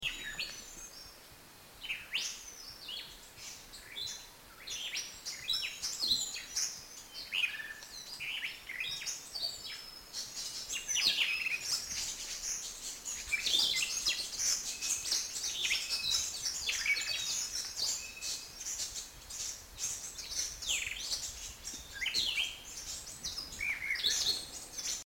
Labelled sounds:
Mountain Thornbill (Acanthiza katherina)
- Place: Mt. Lewis, Julatten, Queensland, Australia
- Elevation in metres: 1000
- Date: 2021-04-08 10:30